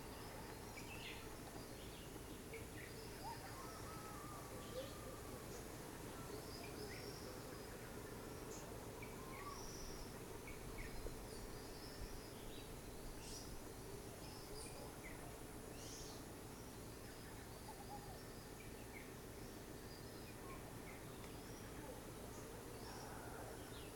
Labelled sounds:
Green-tailed Jacamar (Galbula galbula)
- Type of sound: song